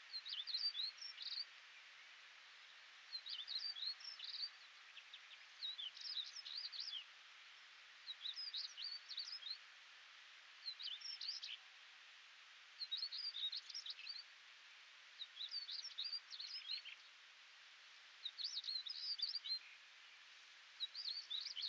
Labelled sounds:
European Stonechat (Saxicola rubicola)
- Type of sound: song